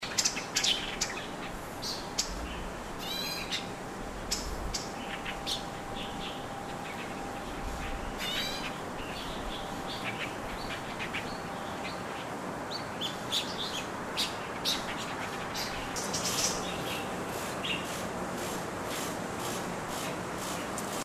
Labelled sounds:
Pale Thrush (Turdus pallidus)
- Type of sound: alarm call
- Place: Da’an District (near Taipei), Taipei City, Taiwan
- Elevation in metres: 10
- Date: 2013-11-29 09:07